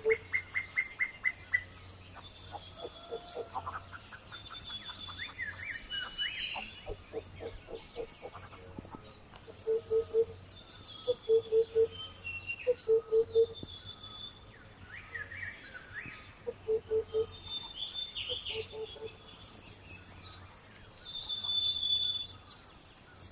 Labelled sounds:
Himalayan Cuckoo (Cuculus saturatus)